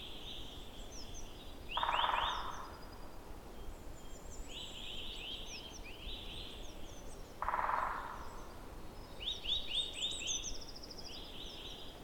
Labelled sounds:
Great Spotted Woodpecker (Dendrocopos major)
- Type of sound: drumming